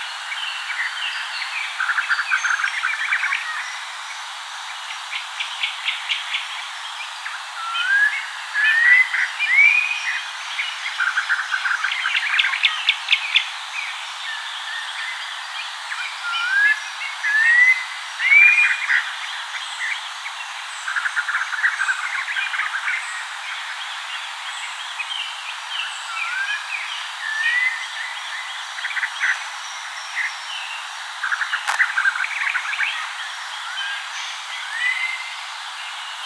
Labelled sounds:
Tanzanian Illadopsis (Illadopsis distans)